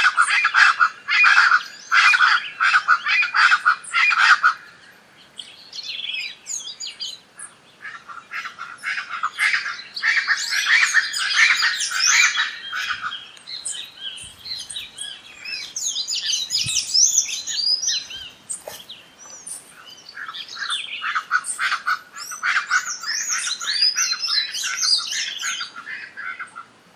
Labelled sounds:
East Brazilian Chachalaca (Ortalis araucuan)
- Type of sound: song